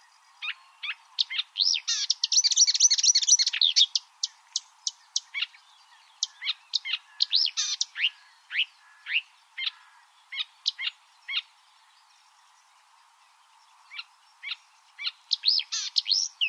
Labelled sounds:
Marsh Warbler (Acrocephalus palustris)
- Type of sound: song